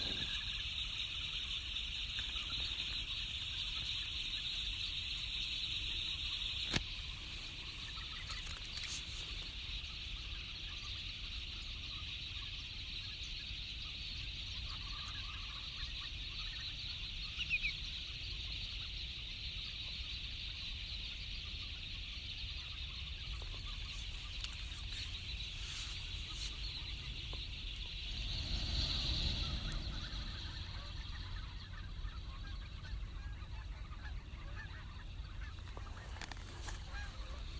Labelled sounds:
Least Sandpiper (Calidris minutilla)
- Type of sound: alarm call, call, flight call
- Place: Arcata, Humboldt County, California, United States
- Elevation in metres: 0
- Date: 2016-07-21 12:13
- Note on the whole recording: Feeding flock, periodically flying away and returning